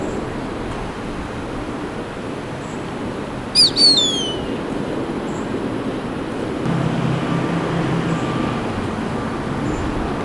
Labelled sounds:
Mississippi Kite (Ictinia mississippiensis)
- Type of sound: call
- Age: juvenile
- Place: Ponchatoula, Tangipahoa Parish, Louisiana, United States
- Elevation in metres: 10
- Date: 2016-08-06 09:00